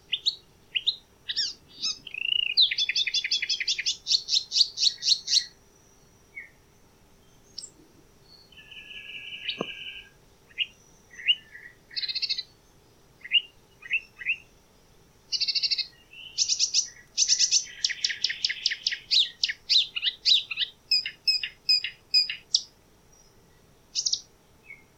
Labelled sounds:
Marsh Warbler (Acrocephalus palustris)
- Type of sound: song